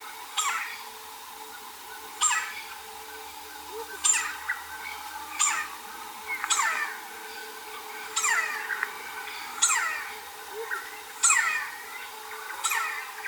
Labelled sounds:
Red-necked Woodpecker (Campephilus rubricollis)
- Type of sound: song
- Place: Rosário Oeste, Mato Grosso, Brazil
- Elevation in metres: 200
- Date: 2013-08-02 07:52